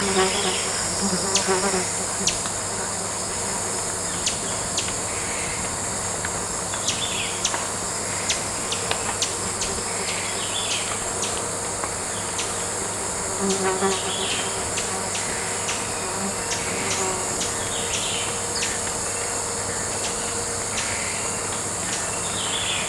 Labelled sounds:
Fiery Topaz (Topaza pyra)
- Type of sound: call
- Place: Yasuni Research Station, Ecuador
- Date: 2002-09-27 10:00
- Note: Perch height 20 m. Distance to mike: 25 m. series of tanager-like tzip calls apparently given by male, but female of pair may also have contributed; birds were feeding in the canopy of a flowering tree. Habitat: Evergreen lowland forest, Terra firme forest, Ridge-top. Ref: EC03B15322